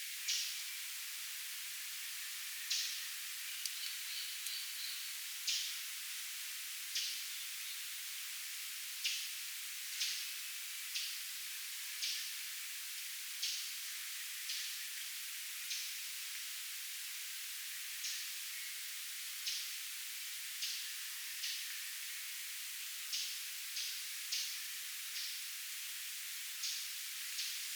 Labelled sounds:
Evergreen Forest Warbler (Bradypterus lopezi)
- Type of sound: call
- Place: Dibililo camp, Mafwemiro forest, Mpwapwa, Dodoma Region, Tanzania
- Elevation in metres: 1972
- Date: 2019-06-07 09:04